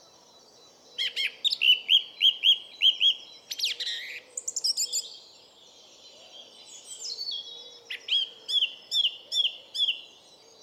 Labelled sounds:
Song Thrush (Turdus philomelos)
- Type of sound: song